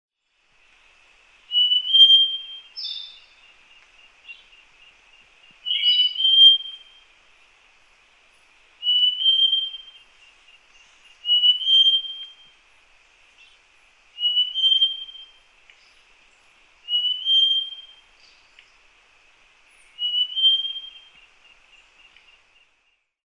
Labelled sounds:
Slaty-backed Nightingale-Thrush (Catharus fuscater)
- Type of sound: song
- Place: Yacambu NP, Lara, Venezuela
- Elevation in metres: 1300
- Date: 1997-12-21 07:00
- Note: ID certainty 100%. (Archiv. tape 63 side A track 7 seq. A)